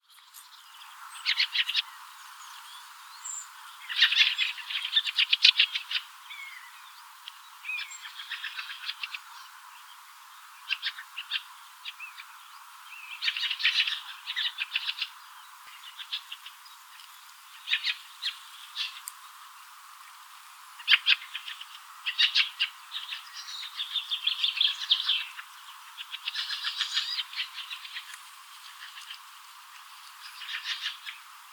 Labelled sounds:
Fieldfare (Turdus pilaris)
- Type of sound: call
- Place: Heide-Ruesdorfer Moor, Dithmarschen, Schleswig-Holstein, Germany
- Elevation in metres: 2
- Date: 2012-03-16